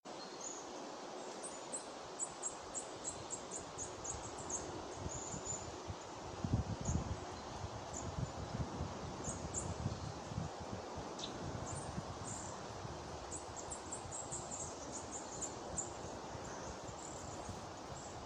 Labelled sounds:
Eurasian Nuthatch (Sitta europaea)
- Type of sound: call
- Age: adult
- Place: Mala Kopanica, Općina Velika Kopanica, Brodsko-posavska županija, Croatia
- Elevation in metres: 90
- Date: 2021-08-23 11:00
- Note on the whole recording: Four birds foraging and calling; "zit" and "tvet" calls